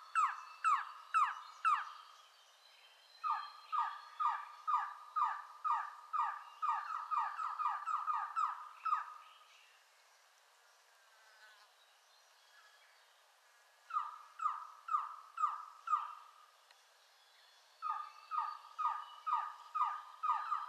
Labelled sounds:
Mountain Trogon (Trogon mexicanus)
- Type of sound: song